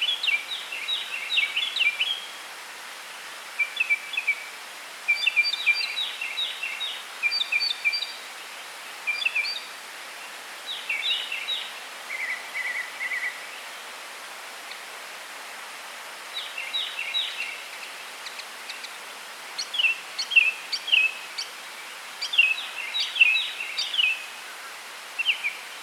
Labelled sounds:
Northern Mockingbird (Mimus polyglottos)
- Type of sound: song